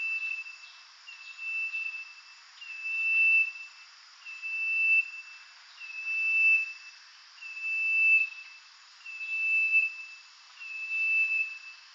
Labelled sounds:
Yellow-breasted Tailorbird (Orthotomus samarensis)
- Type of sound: song